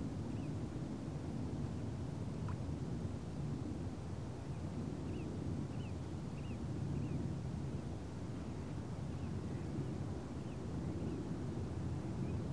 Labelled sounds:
Eurasian Oystercatcher (Haematopus ostralegus)
- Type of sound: nocturnal flight call